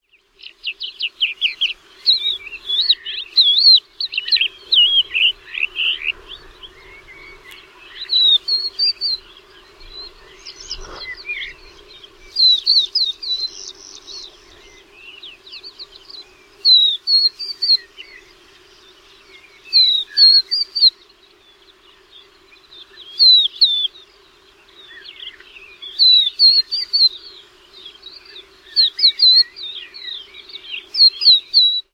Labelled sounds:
Crested Lark (Galerida cristata)
- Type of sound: call
- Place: Sultan Marshes, Kayseri, Turkey
- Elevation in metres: 1100
- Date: 2007-05-22 07:00